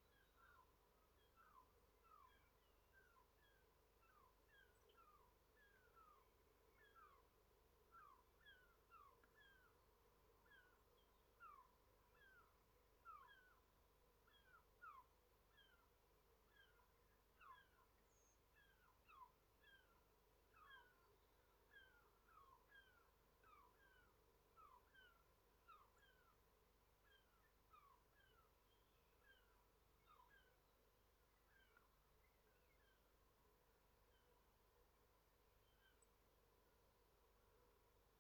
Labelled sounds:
European Herring Gull (Larus argentatus)
- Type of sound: flight call